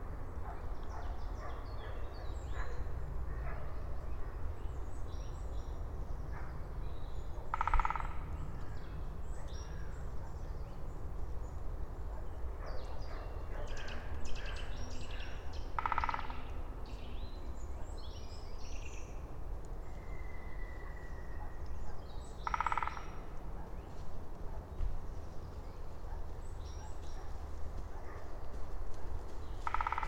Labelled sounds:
Great Spotted Woodpecker (Dendrocopos major)
- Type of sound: drumming